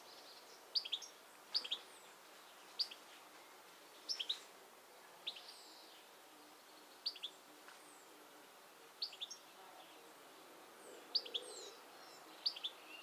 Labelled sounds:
European Goldfinch (Carduelis carduelis)
- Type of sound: subsong
- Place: Arrondissement de Pithiviers (near Ascoux), Loiret, Centre-Val de Loire, France
- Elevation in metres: 110
- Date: 2022-05-27 09:00